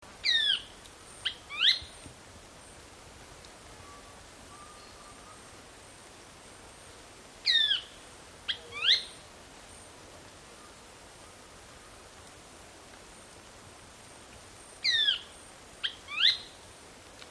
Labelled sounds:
White-lored Spinetail (Synallaxis albilora)
- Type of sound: call
- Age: adult
- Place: Pouso Alegre Lodge, Poconé, Mato Grosso, Brazil
- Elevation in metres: 120
- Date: 2019-11-11 08:30